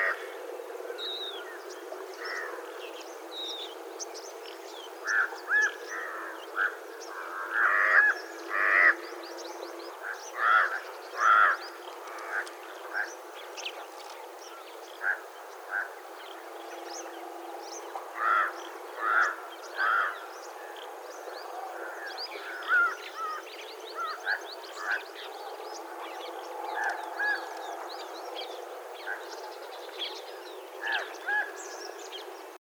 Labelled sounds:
Indian Jungle Crow (Corvus culminatus)
- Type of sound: call